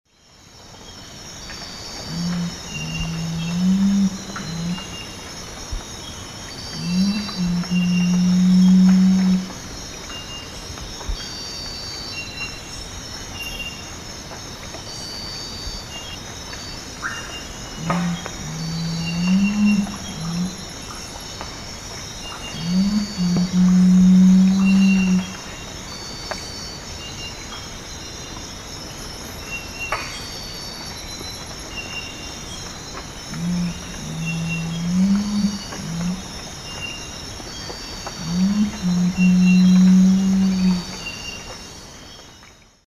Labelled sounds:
Salvin's Curassow (Mitu salvini)
- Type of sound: song
- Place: Orellana: 'Maxus' road km 20, Ecuador
- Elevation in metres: 250